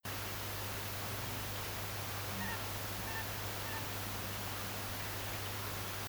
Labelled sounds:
Eurasian Coot (Fulica atra)
- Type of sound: nocturnal flight call
- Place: Waltenheim, Haut-Rhin, Grand Est, France
- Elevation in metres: 280
- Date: 2020-04-26 21:34